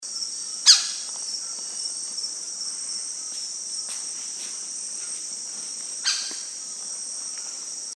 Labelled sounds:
Black-necked Red Cotinga (Phoenicircus nigricollis)
- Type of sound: call
- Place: Shiripuno Amazon Lodge, Huaorani reserve, border of Orellana and Pastaza, Ecuador
- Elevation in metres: 230
- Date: 2007-05-12 16:51
- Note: Female. Response to playback